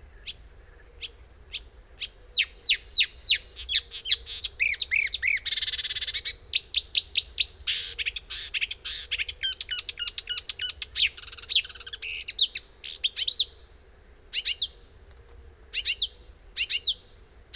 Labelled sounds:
Marsh Warbler (Acrocephalus palustris)
- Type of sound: song